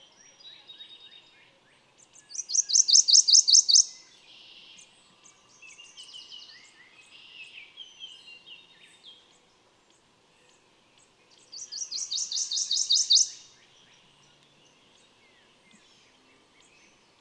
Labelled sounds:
Prothonotary Warbler (Protonotaria citrea)